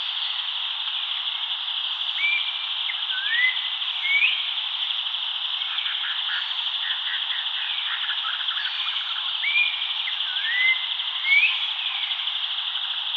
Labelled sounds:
Tanzanian Illadopsis (Illadopsis distans)